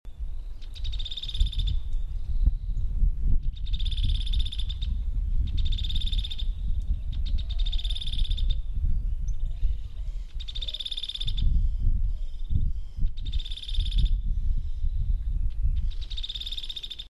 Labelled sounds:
Crested Hornero (Furnarius cristatus)
- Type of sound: song
- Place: PN Tte Enciso, Dep Boqueron, Paraguay
- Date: 2008-10-17